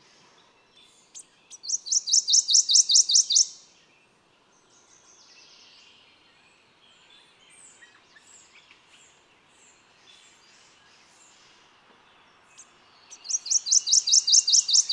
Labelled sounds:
Prothonotary Warbler (Protonotaria citrea)